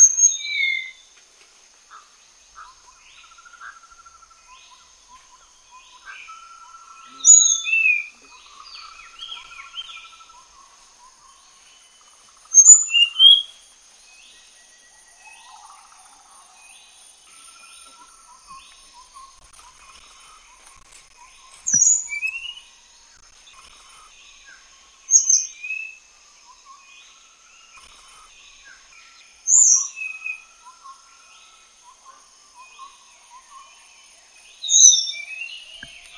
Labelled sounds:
Sunda Blue Flycatcher (Cyornis caerulatus)
- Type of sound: song